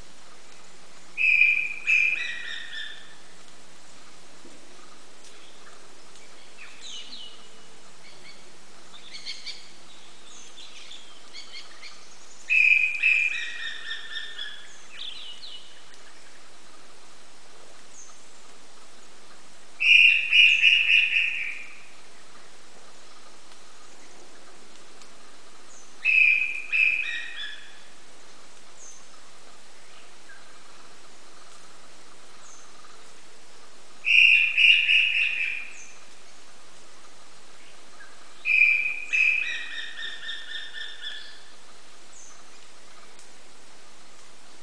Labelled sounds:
Brown Tinamou (Crypturellus obsoletus)
- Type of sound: song